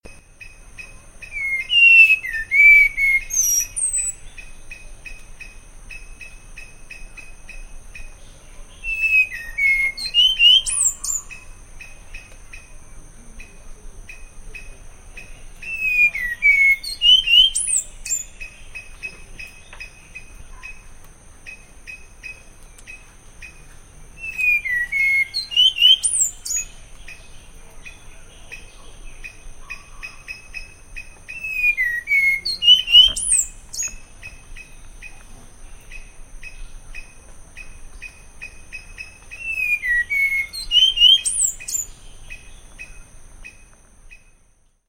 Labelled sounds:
Spot-winged Thrush (Geokichla spiloptera)
- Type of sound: song
- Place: Kitulgala, Kegalle, Sabaragamuwa Province, Sri Lanka
- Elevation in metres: 110
- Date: 2015-04-21 06:30
- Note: Squirrel in the background